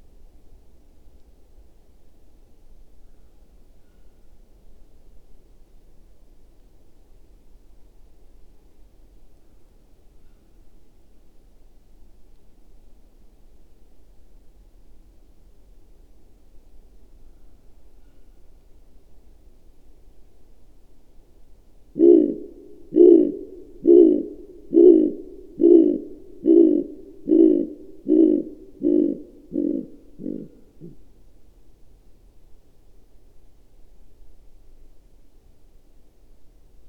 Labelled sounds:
Great Grey Owl (Strix nebulosa)
- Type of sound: song